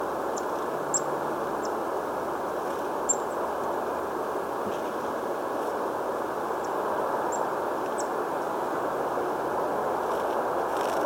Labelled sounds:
Black-capped Chickadee (Poecile atricapillus)
- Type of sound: call
- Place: Olympia, Thurston County, Washington, United States
- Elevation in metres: 60
- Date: 2019-04-30 14:51
- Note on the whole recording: Normalized to -3dB. 68°F, 5% cloud cover, light intermittent breeze from west. Residential setting on the edge of a greenbelt with Douglas fir and Bigleaf Maple dominant. From 0:00 to 0:42 a single bird perched 10' high in a small birch tree giving tseet calls while preening (feather ruffling audible). From the same location it then gave a series of chick-a-dee type calls beginning around 0:34.5. At 1:11 a second bird flew in and both quickly moved to a medium sized bush 25' away, at which point vocalizations changed to gargle call types (could not tell which bird), then a mix of both chick-a-dee and gargles. Two more birds landed 50' to the north and gave chick-a-dee calls. There were 4 birds total, however neither group of 2 came within 50' of each other